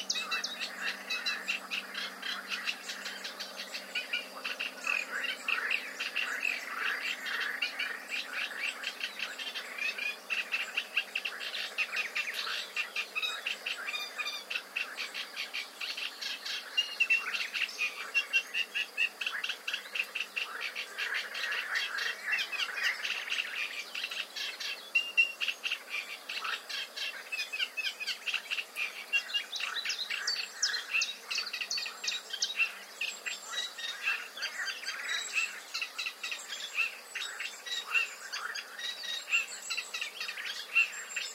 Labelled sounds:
Eurasian Reed Warbler (Acrocephalus scirpaceus)
- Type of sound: song